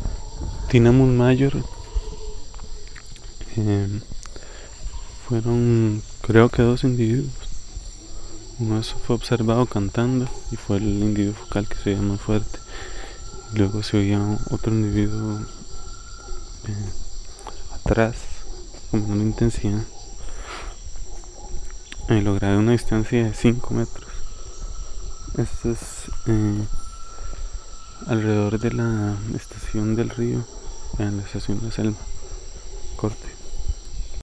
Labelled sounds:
Great Tinamou (Tinamus major)
- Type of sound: song